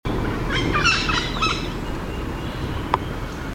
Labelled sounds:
Red-breasted Parakeet (Psittacula alexandri)
- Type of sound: call
- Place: jim corbett national park, India
- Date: 2012-05-16